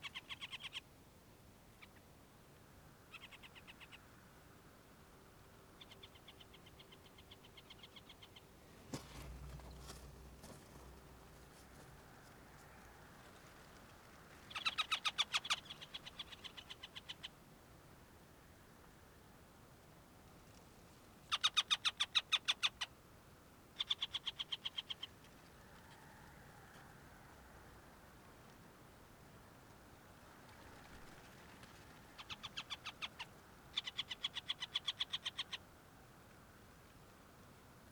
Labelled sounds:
Montagu's Harrier (Circus pygargus)